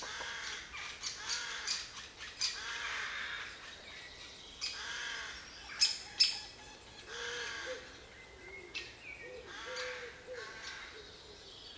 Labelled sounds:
Great Spotted Woodpecker (Dendrocopos major)